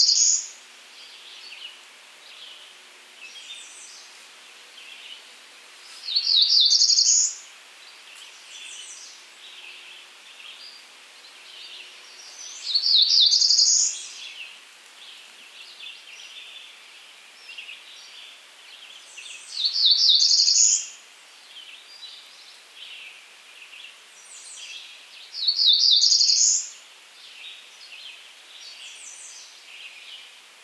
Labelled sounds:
Cerulean Warbler (Setophaga cerulea)
- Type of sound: song